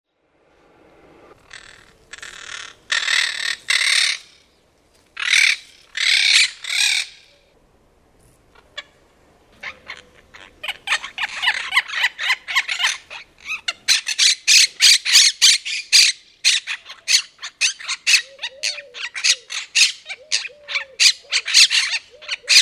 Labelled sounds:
Monk Parakeet (Myiopsitta monachus)
- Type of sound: call
- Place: Pinarolo Po, Provincia di Pavia, Lombardia, Italy
- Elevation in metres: 60
- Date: 2016-09-10 11:59